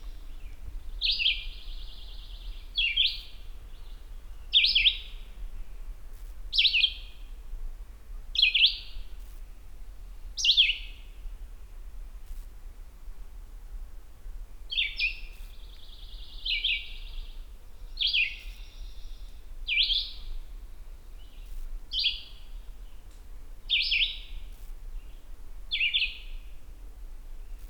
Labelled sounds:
Red-eyed Vireo (Vireo olivaceus)
- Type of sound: song
- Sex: male
- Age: adult
- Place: Mountain Springs Rd., Bankhead National Forest, Lawrence County, Alabama, United States
- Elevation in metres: 300
- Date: 2022-04-28 09:30
- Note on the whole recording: Male singing from oak tree in mixed woodland